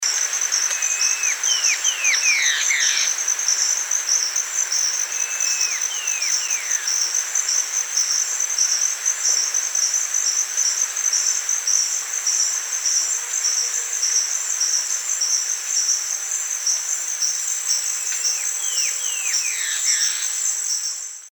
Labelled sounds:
White-breasted Antbird (Rhegmatorhina hoffmannsi)
- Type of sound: Song
- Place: Guajará-Mirim, RO. c.20 km SE of Pakaas Palafitas Lodge, Brazil
- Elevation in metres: 130
- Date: 2003-03-27 10:07
- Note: Terra firme forest fragment